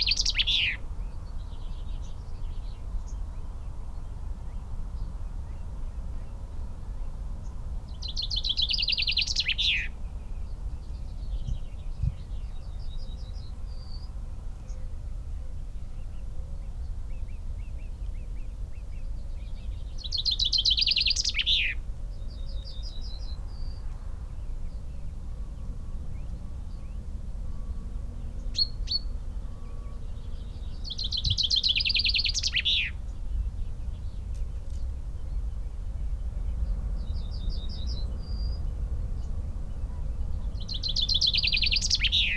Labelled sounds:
Common Chaffinch (Fringilla coelebs)
- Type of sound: song